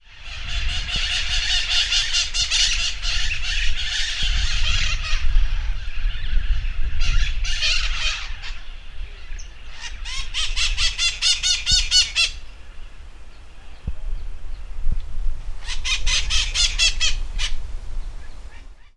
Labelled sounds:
White-eyed Parakeet (Psittacara leucophthalmus)
- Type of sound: call, flight call
- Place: Fazenda Bacury, Anhembi, São Paulo, Brazil
- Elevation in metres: 550
- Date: 2013-11-13 15:30
- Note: Calls of flock roosting in the yard of Fazenda Bacury